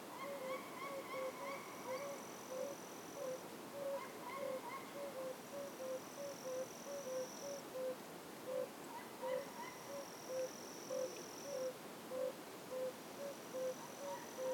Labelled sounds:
Tawny Owl (Strix aluco)
- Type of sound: alarm call